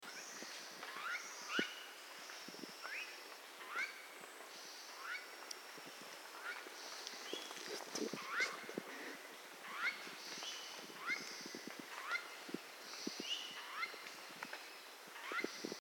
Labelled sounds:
White-winged Magpie (Urocissa whiteheadi)
- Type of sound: call
- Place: Cuc Phuong NP, Vietnam
- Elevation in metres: 500
- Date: 2011-02-21 11:11
- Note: Great birds! Not very vocal, to my surprise. These calls are given during foraging, in this case